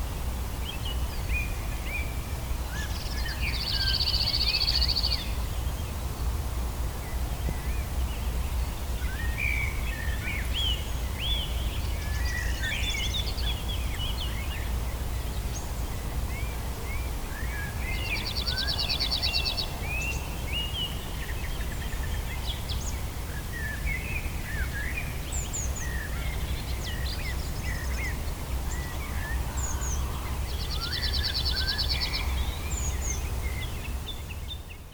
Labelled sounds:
Cirl Bunting (Emberiza cirlus)
- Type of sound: song